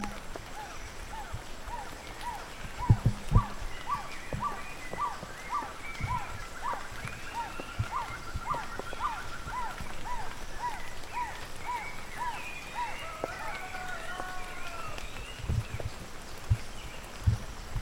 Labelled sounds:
Ecuadorian Trogon (Trogon mesurus)
- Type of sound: song
- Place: Reserva Ayampe (Fundación de Conservación Jocotoco), Refugio del Colibrí, Manabí, Ecuador
- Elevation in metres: 20
- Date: 2020-02-15 10:44